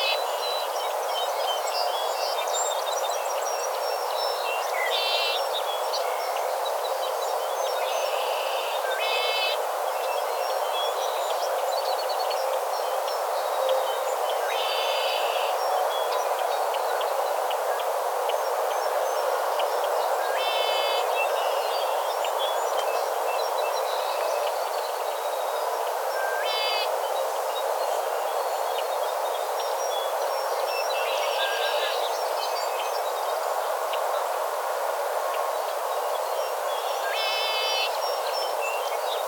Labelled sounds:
Red-winged Blackbird (Agelaius phoeniceus)
- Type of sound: call